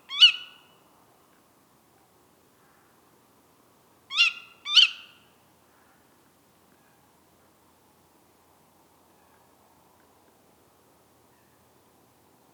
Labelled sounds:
Tawny Owl (Strix aluco)
- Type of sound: call